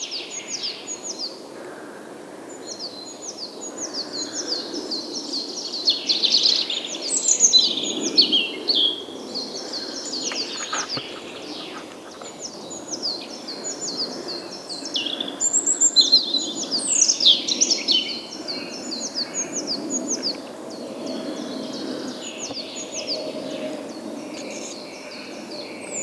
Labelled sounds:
European Robin (Erithacus rubecula)
- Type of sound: song